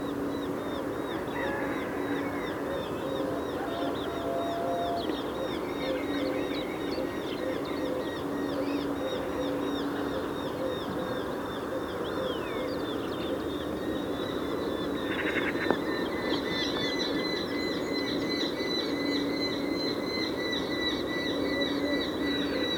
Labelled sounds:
Eurasian Hobby (Falco subbuteo)
- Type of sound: begging call
- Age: juvenile
- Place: Arrondissement de Poitiers (near Montamisé), Vienne, Nouvelle-Aquitaine, France
- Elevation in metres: 80
- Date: 2014-08-30 08:00
- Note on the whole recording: Juveniles calling